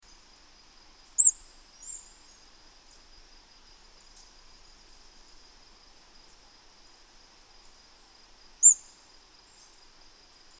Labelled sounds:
Scarlet-breasted Fruiteater (Pipreola frontalis)
- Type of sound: call
- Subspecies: squamipectus
- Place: Puerto Minero, Zamora-Chinchipe, Ecuador
- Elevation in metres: 1400
- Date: 2012-04-07 08:50
- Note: response to playback from a female of a pair of birds